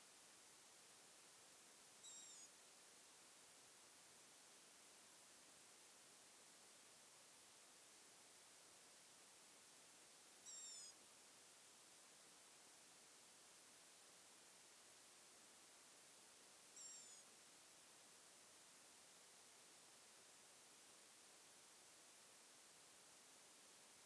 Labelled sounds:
Long-eared Owl (Asio otus)
- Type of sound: begging call, hatchling or nestling
- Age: nestling
- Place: Saint-Pierre-Quiberon, Morbihan, Bretagne, France
- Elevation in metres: 20
- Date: 2020-06-30 01:00
- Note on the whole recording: One young calling 10 meters from me in a big Cypress wood. I will never see him!